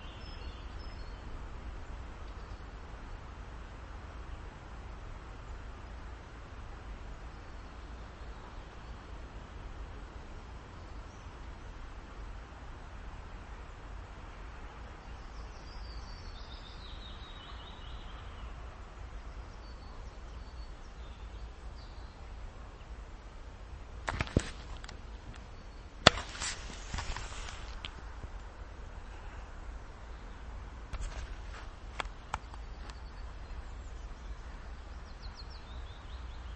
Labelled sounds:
Willow Warbler (Phylloscopus trochilus)
- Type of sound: song